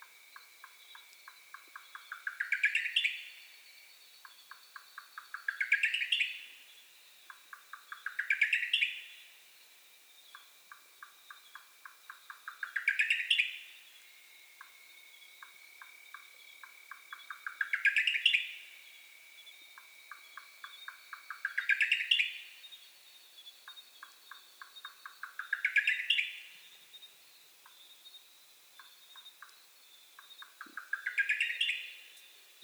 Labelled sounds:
Buff-collared Nightjar (Antrostomus ridgwayi)
- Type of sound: song